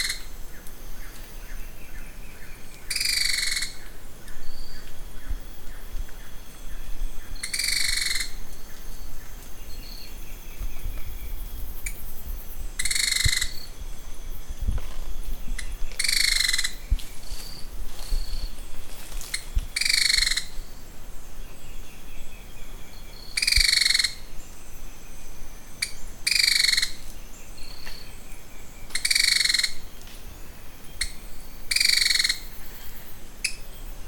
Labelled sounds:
Helmeted Pygmy Tyrant (Lophotriccus galeatus)